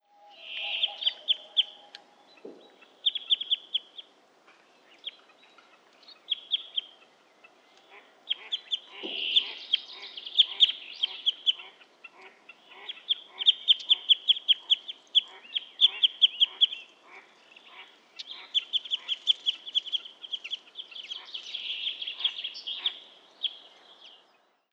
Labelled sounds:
Parrot Crossbill (Loxia pytyopsittacus)
- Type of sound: flight call
- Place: Degersjön, Umeå Municipality, Västerbottens län, Sweden
- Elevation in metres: 50
- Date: 2022-04-24 18:00